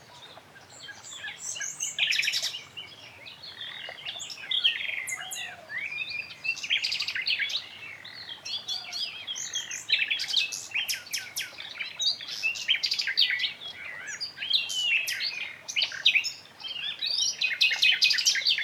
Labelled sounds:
Common Nightingale (Luscinia megarhynchos)
- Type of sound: song